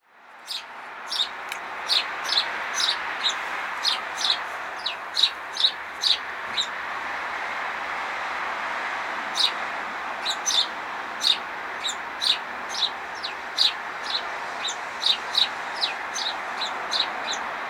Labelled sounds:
House Sparrow (Passer domesticus)
- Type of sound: call
- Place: Jardim da escola da veiga, São Vicente, Braga, Portugal
- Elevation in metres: 180
- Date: 2022-01-25 09:18